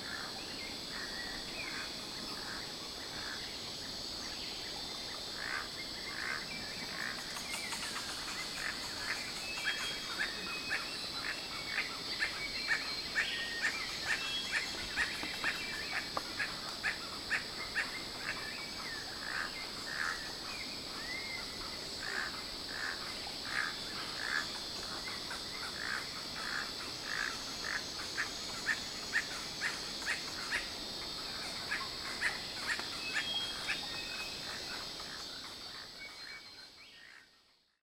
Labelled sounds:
Emerald Toucanet (Aulacorhynchus prasinus)
- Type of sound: call
- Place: Montaña La Estrechura o Crudeza, Guata, Olancho, Honduras
- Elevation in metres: 340
- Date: 2013-05-04 06:30